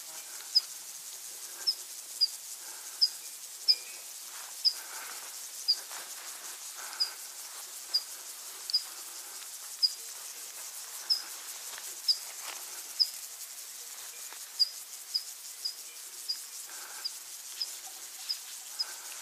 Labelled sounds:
Water Pipit (Anthus spinoletta)
- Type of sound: alarm call
- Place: Ceillac, Hautes-Alpes, Provence-Alpes-Côte d'Azur, France
- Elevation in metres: 2500
- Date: 2020-08-05 14:00